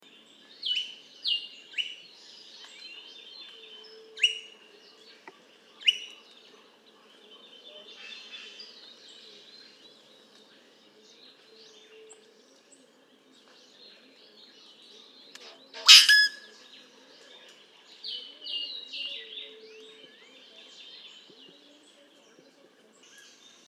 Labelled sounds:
Mexican Cacique (Cassiculus melanicterus)
- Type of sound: call
- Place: Tecuitata (pueblo), Nayarit, Mexico
- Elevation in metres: 500
- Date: 2019-04-27 07:51
- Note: the over-recorded call after 0:15 was in flight, gliding down from a high perch above the top of the hill